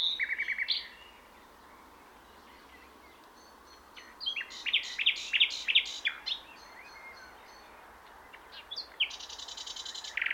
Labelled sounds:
Common Nightingale (Luscinia megarhynchos)
- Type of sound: song